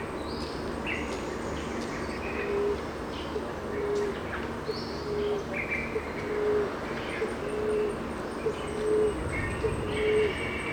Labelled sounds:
Common Emerald Dove (Chalcophaps indica)
- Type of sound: song
- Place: Selingan "turtle" Island, Sabah Borneo, Malaysia
- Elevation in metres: 0
- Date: 2014-01-02 15:28